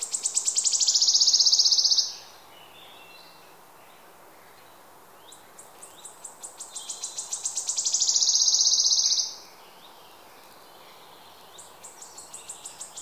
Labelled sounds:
Wood Warbler (Phylloscopus sibilatrix)
- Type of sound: song